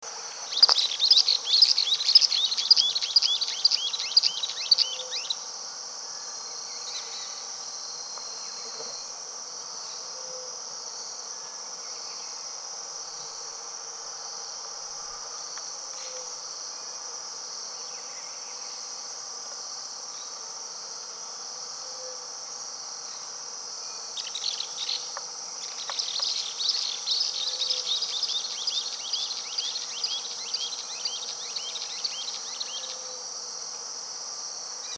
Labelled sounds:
Drab Water Tyrant (Ochthornis littoralis)
- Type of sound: song
- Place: Purus River, Boca do Acre, State of Amazonas, Brazil
- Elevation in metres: 150
- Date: 2017-07-20 16:30
- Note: FCF02246 - Fonoteca Casa da Floresta